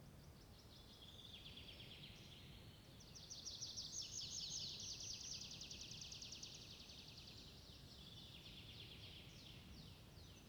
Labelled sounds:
Tree Pipit (Anthus trivialis)
- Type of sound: song